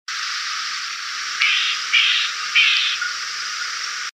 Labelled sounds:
Solitary Cacique (Cacicus solitarius)
- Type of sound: call
- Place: Reserva Ecológica Costanera Sur, Buenos Aires, Argentina
- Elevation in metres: 0
- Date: 2008-03-30